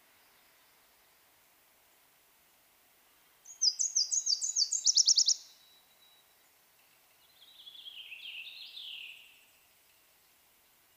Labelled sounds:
Nashville Warbler (Leiothlypis ruficapilla)
- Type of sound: song